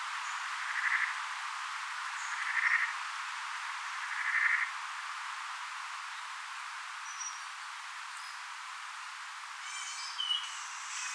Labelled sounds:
Forest Batis (Batis mixta)
- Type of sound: song
- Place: Unguja Ukuu (western part of Jozani NP_rarely visited_includes birds from just outside the forest), Tanzania
- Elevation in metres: 35
- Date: 2021-01-29 13:00